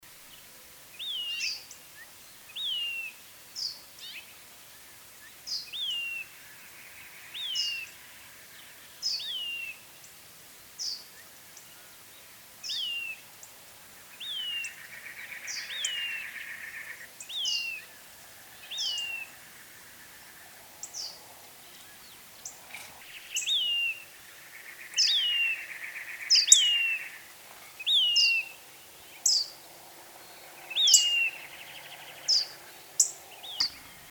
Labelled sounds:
Say's Phoebe (Sayornis saya)
- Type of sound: song
- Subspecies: saya
- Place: Madera Reserve, Green Valley, Pima County, Arizona, United States
- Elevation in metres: 900
- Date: 2018-04-14 06:13